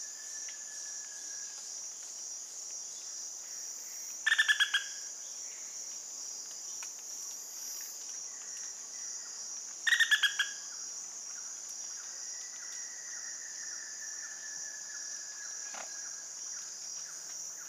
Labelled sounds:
Flammulated Bamboo Tyrant (Hemitriccus flammulatus)
- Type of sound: song